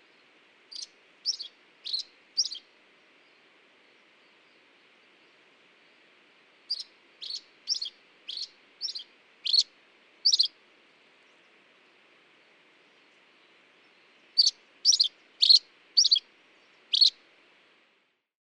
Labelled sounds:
Grey-hooded Sierra Finch (Phrygilus gayi)
- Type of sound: song